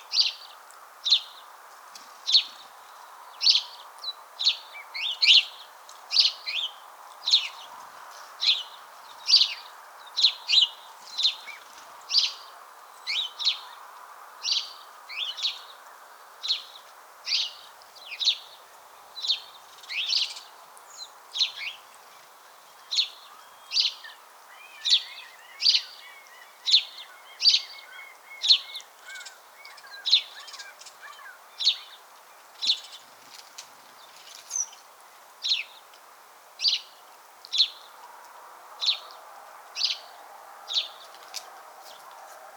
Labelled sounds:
House Sparrow (Passer domesticus)
- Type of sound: call